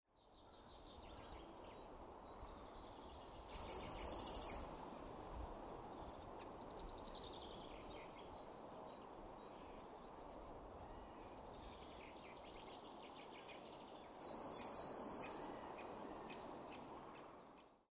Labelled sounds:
Short-toed Treecreeper (Certhia brachydactyla)
- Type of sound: song
- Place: Helsingborg, Helsingborg, Skåne län, Sweden
- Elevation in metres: 40
- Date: 2015-03-16 08:00
- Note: Individual of the recent breeding expansion in to Sweden